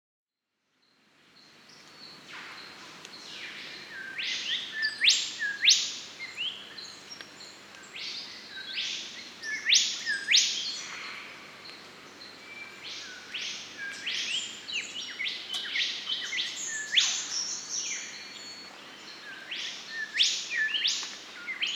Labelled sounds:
Australian Golden Whistler (Pachycephala pectoralis)
- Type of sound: song
- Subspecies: pectoralis
- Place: Ravenshoe District, Queensland, Australia
- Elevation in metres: 1000
- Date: 2020-01-19 09:00
- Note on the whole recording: Some noisy transients removed between calls